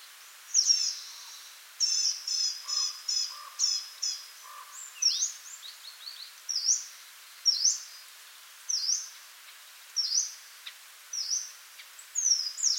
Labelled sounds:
Yellow-browed Warbler (Phylloscopus inornatus)